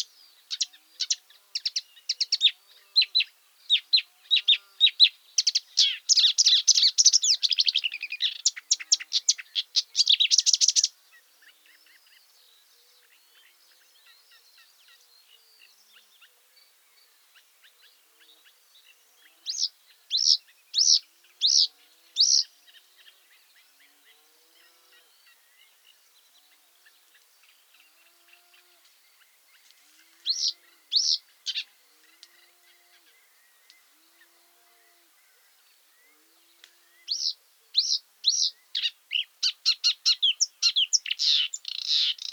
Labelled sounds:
Marsh Warbler (Acrocephalus palustris)
- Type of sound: song